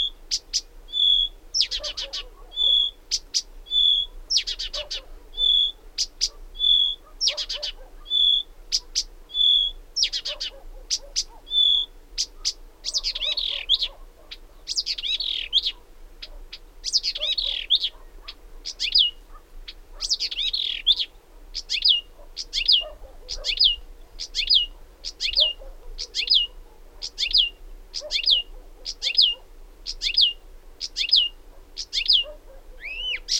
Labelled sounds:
Blyth's Reed Warbler (Acrocephalus dumetorum)
- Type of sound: song